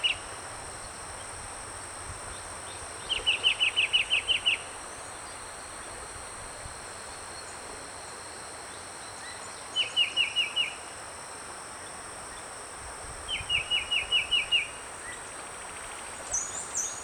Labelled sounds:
Tufted Titmouse (Baeolophus bicolor)
- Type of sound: song